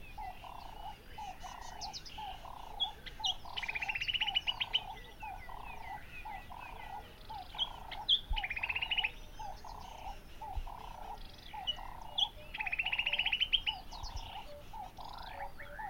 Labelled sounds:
Banded Parisoma (Curruca boehmi)
- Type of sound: song